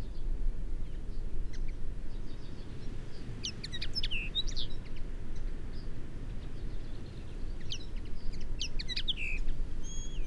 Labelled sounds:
Common Linnet (Linaria cannabina)